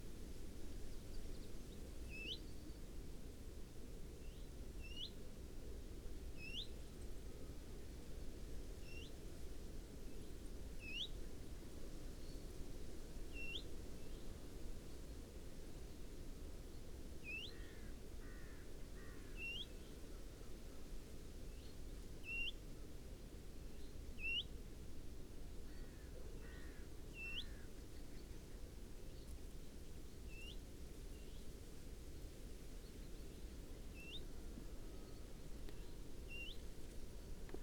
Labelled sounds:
Willow Warbler (Phylloscopus trochilus)
- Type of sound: call
- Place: Ryedale District (near West Heslerton), North Yorkshire, England, United Kingdom
- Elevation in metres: 160
- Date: 2017-08-11 07:08